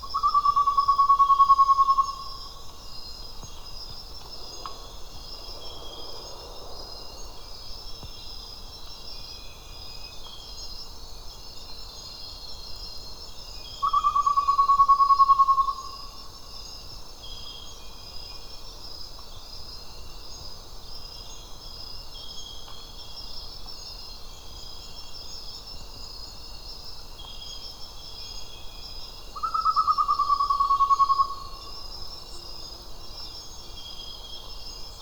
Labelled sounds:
Amazonian Pygmy Owl (Glaucidium hardyi)
- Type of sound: song